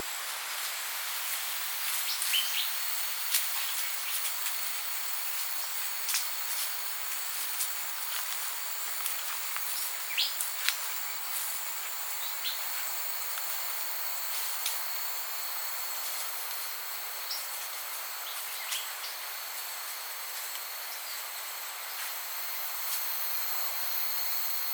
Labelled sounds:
Melanesian Whistler (Pachycephala chlorura)
- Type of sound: song
- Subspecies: chlorura
- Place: Ilvualam gardens, Vanuatu
- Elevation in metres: 55
- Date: 2020-12-16 15:08